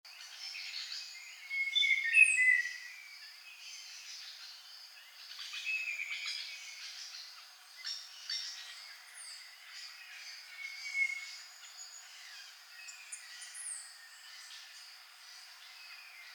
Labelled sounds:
Red-crowned Ant Tanager (Habia rubica)
- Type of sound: song
- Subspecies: peruviana
- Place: Sadiri Lodge, Bolivia
- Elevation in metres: 850
- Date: 2023-11-06 06:37